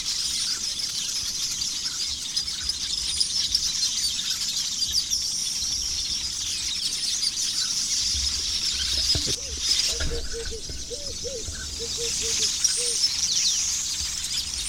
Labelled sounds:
Vieillot's Black Weaver (Ploceus nigerrimus)
- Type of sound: song